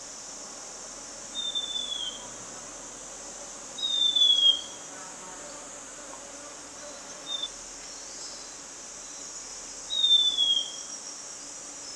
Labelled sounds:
Eyebrowed Wren-Babbler (Napothera epilepidota)
- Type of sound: song
- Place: Near Tiwari Gaon, Arunachal Pradesh, India
- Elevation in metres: 1400
- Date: 2019-11-14 09:52